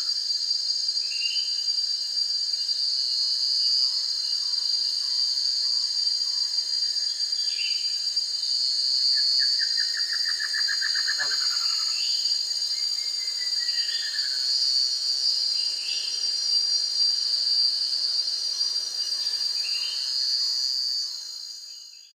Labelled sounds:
Scarlet-rumped Trogon (Harpactes duvaucelii)
- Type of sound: song